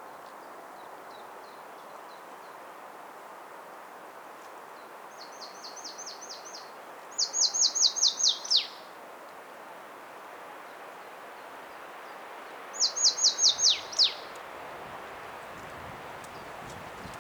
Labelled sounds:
Marsh Tit (Poecile palustris)